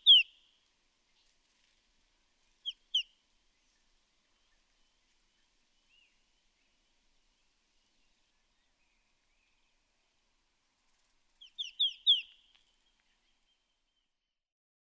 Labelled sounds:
Black-headed Honeyeater (Melithreptus affinis)
- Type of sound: call